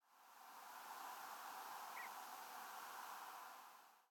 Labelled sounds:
Little Bittern (Ixobrychus minutus)
- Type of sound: nocturnal flight call
- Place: Panazol, Haute-Vienne, Nouvelle-Aquitaine, France
- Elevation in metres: 300
- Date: 2021-08-28 00:18